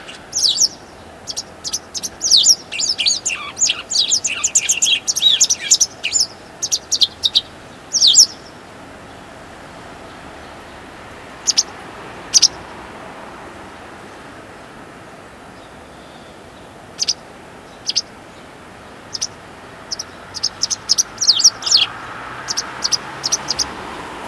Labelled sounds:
White Wagtail (Motacilla alba)
- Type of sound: song
- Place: Genova Voltri, Italy
- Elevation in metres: 20
- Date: 2024-01-23 10:45